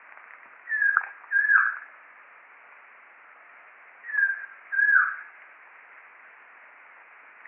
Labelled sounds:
Crested Quetzal (Pharomachrus antisianus)
- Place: Cabañas San Isidro, Cosanga, Quijos, Napo, Ecuador
- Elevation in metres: 2100
- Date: 2021-09-28 11:00
- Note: Southern Emerald-Toucanet